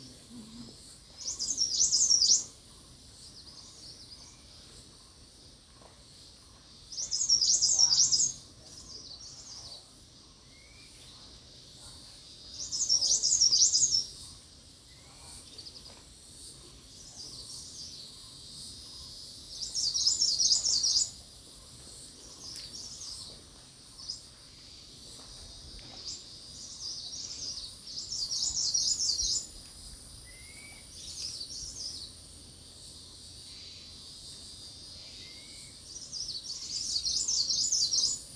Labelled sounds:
Davison's Leaf Warbler (Phylloscopus intensior)
- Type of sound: song
- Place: Tambon Tha Sala, Amphoe Phu Ruea, Chang Wat Loei, Thailand
- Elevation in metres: 1500
- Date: 2022-04-09 09:00